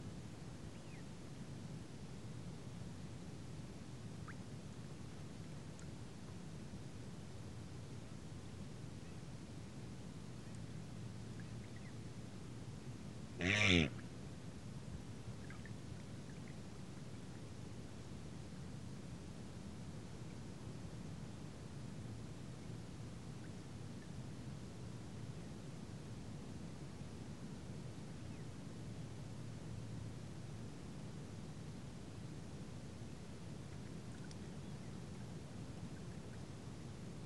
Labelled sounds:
Mute Swan (Cygnus olor)
- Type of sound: grunts
- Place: Ballyvoge, Cork, County Cork, Ireland
- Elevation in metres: 50
- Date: 2022-02-07 06:30